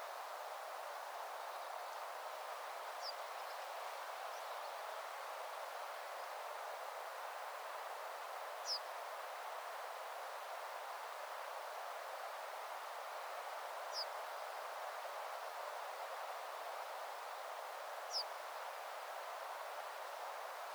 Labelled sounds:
White-winged Snowfinch (Montifringilla nivalis)
- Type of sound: call
- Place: Galibier, France
- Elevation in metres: 2400
- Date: 2023-06-20 10:30